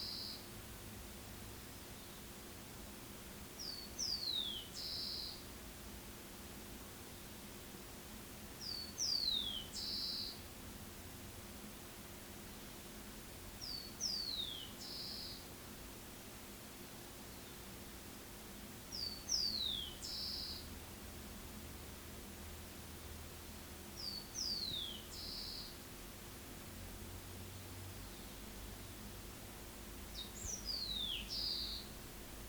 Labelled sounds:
Rufous-collared Sparrow (Zonotrichia capensis)
- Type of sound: song